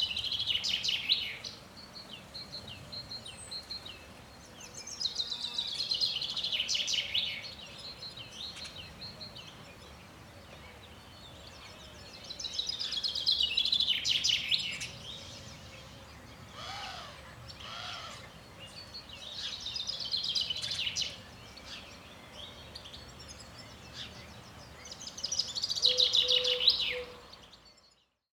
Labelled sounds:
Common Chaffinch (Fringilla coelebs)
- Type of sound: song